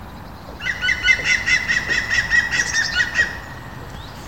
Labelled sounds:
European Green Woodpecker (Picus viridis)
- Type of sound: call
- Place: Castricum, Castricum, Noord-Holland, Netherlands
- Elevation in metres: 0
- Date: 2019-04-06 10:00